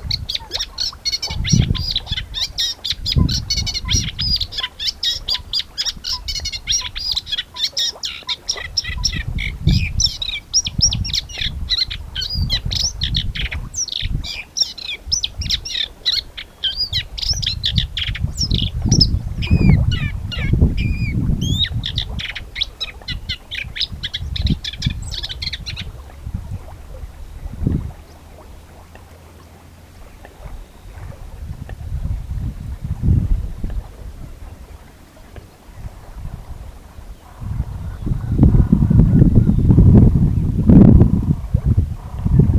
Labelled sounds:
Moustached Warbler (Acrocephalus melanopogon)
- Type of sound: song